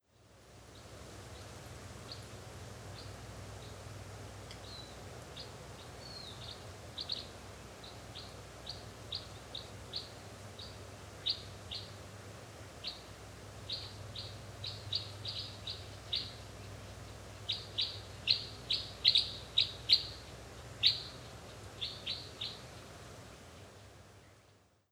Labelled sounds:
Red Crossbill (Loxia curvirostra)
- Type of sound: flight call
- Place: Sönnerstgrundet, Umeå, Västerbottens län, Sweden
- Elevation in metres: 0
- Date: 2022-08-22 07:00
- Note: Call type N4. Unattended recording